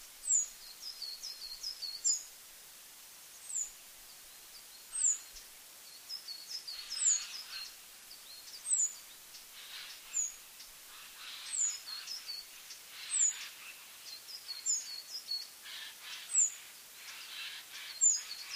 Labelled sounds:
Coal Tit (Periparus ater)